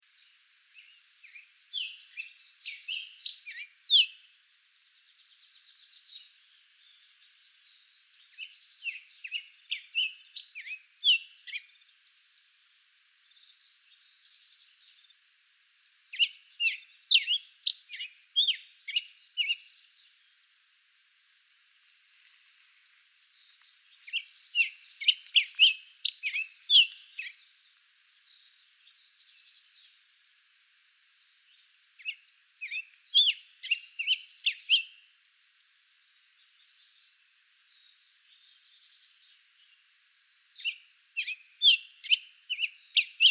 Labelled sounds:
Hepatic Tanager (Piranga hepatica)
- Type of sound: call, song
- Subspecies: hepatica
- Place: Cave Creek Canyon, Middle Fork, Chiricahua Mountains, Cochise County, Arizona, United States
- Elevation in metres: 1600
- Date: 2020-06-09 05:49
- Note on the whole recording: female-plumaged bird, yellow with a slightly more richly yellow toward orangy yellow throat, and one spot of reddish on the forehead, probably a one-year-old male, but possibly an old female???; singing from exposed perches on top of medium-height conifers; calls by the same bird